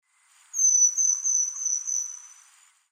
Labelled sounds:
White-crowned Forktail (Enicurus leschenaulti)
- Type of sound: flight call
- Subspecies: leschenaulti
- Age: adult
- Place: Lenggor Forest, Johor, Malaysia
- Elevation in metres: 60
- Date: 2023-08-04 13:00